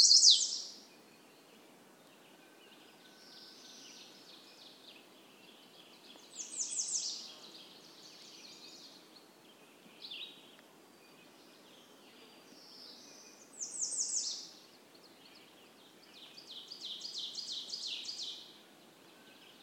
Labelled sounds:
Chestnut-sided Warbler (Setophaga pensylvanica)